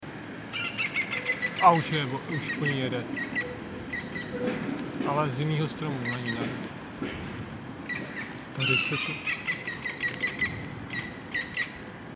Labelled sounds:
European Green Woodpecker (Picus viridis)
- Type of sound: call
- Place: Stromovka, Prague, Czech Republic
- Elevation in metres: 200
- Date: 2011-07-19 7:50
- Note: Green woodpecker attacked by (probably juvenile) sparrowhawk. Unfortunatelly contains my kidding... Fostex FR-2LE, Sennheiser ME-67, HPF on on both devices